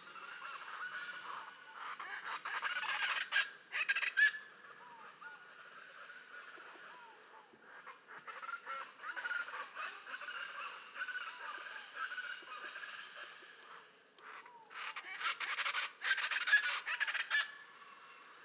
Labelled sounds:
Rufous-bellied Chachalaca (Ortalis wagleri)